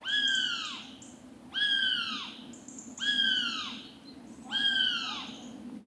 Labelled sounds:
Northern Goshawk (Accipiter gentilis)
- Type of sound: call
- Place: Kreisfreie Stadt Frankfurt am Main (near Frankfurt), Darmstadt, Hessen, Germany
- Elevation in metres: 140
- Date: 2022-10-16 09:30